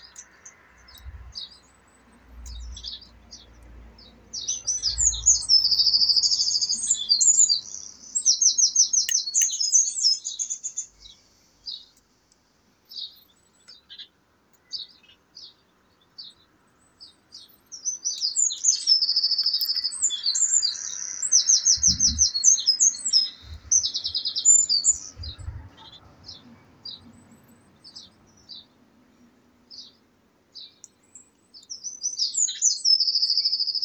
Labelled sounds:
Eurasian Wren (Troglodytes troglodytes)
- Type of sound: song